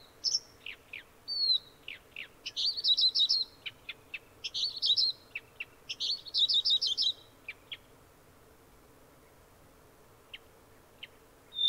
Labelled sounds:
Blyth's Reed Warbler (Acrocephalus dumetorum)